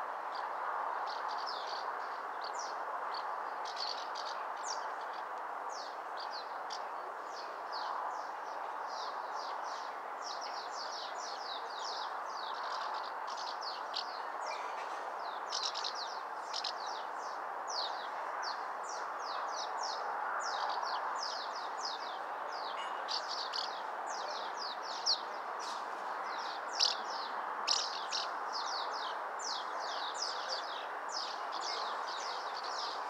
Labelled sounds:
Common House Martin (Delichon urbicum)
- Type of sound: flight call